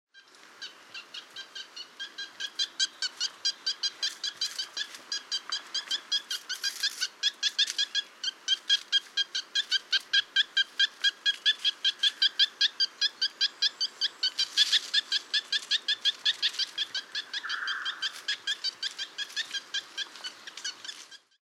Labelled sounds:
Des Murs's Wiretail (Sylviorthorhynchus desmurii)
- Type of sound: call
- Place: PN Puyehue-Aguas Calientes, X Región, Chile
- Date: 2018-12-03 12:00